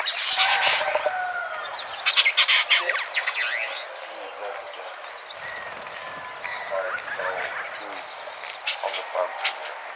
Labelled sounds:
Black-necked Weaver (Ploceus nigricollis)
- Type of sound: call, song
- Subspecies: brachypterus
- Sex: male
- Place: Oke-Eri/Ogbogbo, Ijebu ode, Ogun State, Nigeria
- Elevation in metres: 120
- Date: 2018-01-29 07:30
- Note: short recording of a singing male, in the end some calls